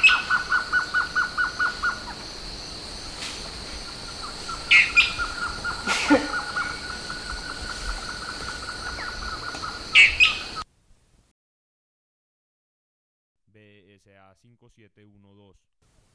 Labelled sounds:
Dwarf Tyrant-Manakin (Tyranneutes stolzmanni)